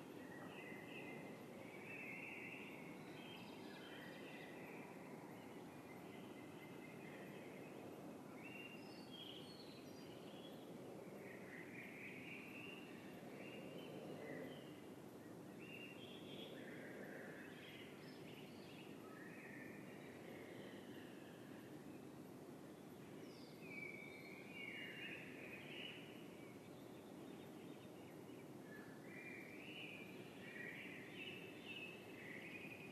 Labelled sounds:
Chinese Blackbird (Turdus mandarinus)